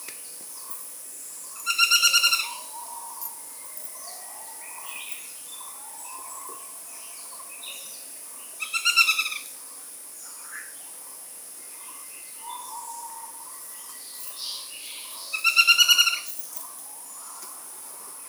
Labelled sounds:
Rufous Woodpecker (Micropternus brachyurus)
- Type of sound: call
- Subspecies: phaioceps
- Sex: male
- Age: adult
- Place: Kaeng Krachan National Park, Km 30-32 past Panoenthung Campsite, Phetchaburi, Thailand
- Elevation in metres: 900
- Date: 2024-03-12 07:00